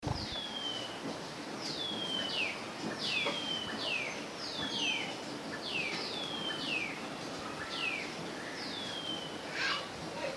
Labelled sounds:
Melodious Blackbird (Dives dives)
- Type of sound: song
- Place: Chinandega, Chinandega, Nicaragua
- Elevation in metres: 60
- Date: 2015-08-31 17:30